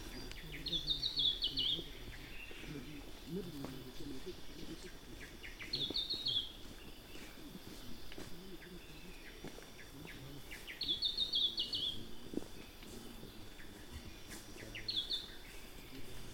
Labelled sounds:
Black-and-white Shrike-flycatcher (Bias musicus)
- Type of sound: song
- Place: Kinkiizi (near Buhoma), Wilaya ya Kanungu, Mkoa wa Magharibi, Uganda
- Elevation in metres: 1500
- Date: 2005-11-02 08:10
- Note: No modification. This bird was singing along the trail, near the edge of the rainforest